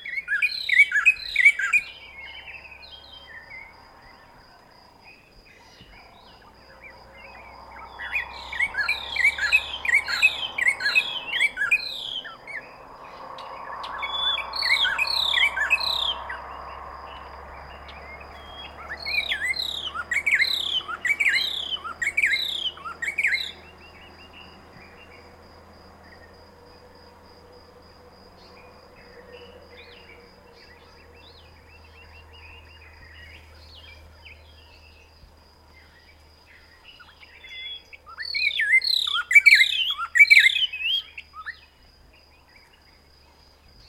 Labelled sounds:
White-browed Robin-Chat (Cossypha heuglini)
- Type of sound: song